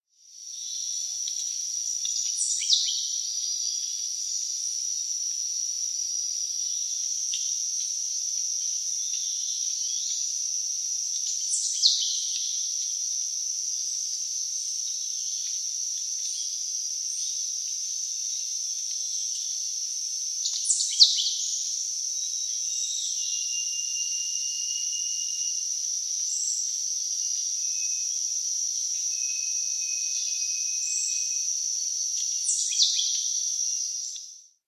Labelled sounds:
White-lored Euphonia (Euphonia chrysopasta)
- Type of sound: song
- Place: Pantiacolla Lodge, Madre de Dios, Peru
- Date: 2009-07-28 08:30
- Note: ID certainty 100%. (Archiv. tape 545 side A track 138 seq. B)